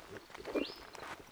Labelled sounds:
Andean Tinamou (Nothoprocta pentlandii)
- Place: Cachi, Salta, Argentina
- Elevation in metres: 2900
- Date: 2022-12-22 16:00